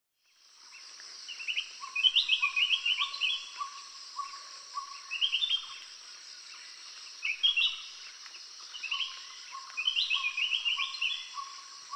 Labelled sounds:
Spectacled Bulbul (Ixodia erythropthalmos)